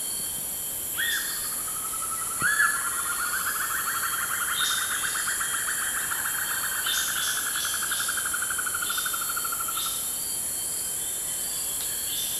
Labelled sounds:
Banded Broadbill (Eurylaimus javanicus)
- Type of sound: song, duet?
- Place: River trail. Taman Negara, Pahang, Malaysia
- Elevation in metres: 100
- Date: 2018-06-23 11:00